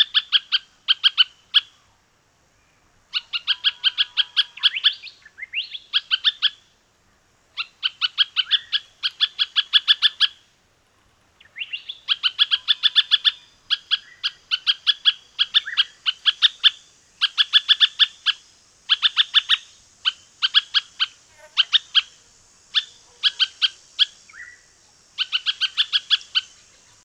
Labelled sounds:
White-plumed Honeyeater (Ptilotula penicillata)
- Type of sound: call